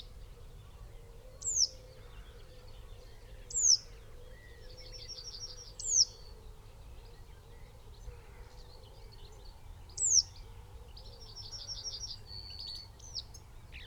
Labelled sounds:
Western Yellow Wagtail (Motacilla flava)